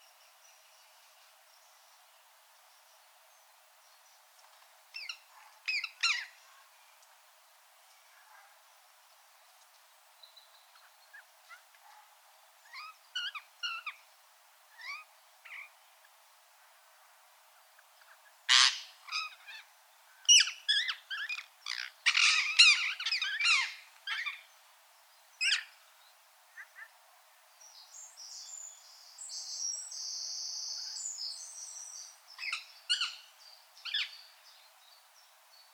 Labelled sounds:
Rose-ringed Parakeet (Psittacula krameri)